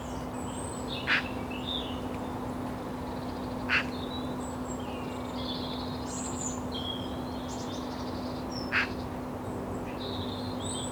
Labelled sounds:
Eurasian Magpie (Pica pica)
- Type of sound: call